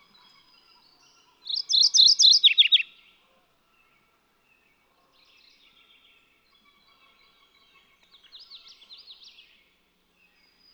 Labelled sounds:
Mourning Warbler (Geothlypis philadelphia)
- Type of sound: song